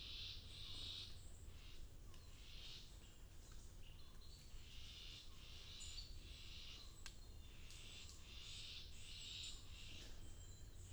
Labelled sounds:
Steller's Jay (Cyanocitta stelleri)
- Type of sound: call